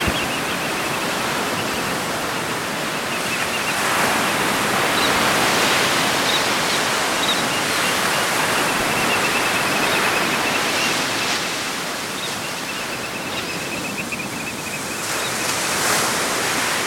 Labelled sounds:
American Oystercatcher (Haematopus palliatus)
- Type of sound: alarm call
- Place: Sandy Hook, Monmouth Co., NJ, United States
- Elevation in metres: 0
- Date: 2020-06-05 08:00